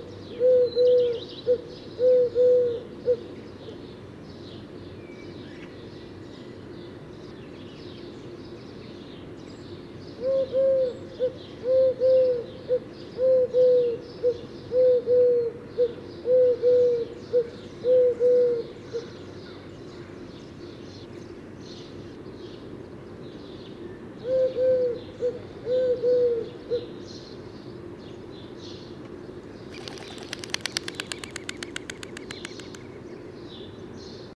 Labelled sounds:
Eurasian Collared Dove (Streptopelia decaocto)
- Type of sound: song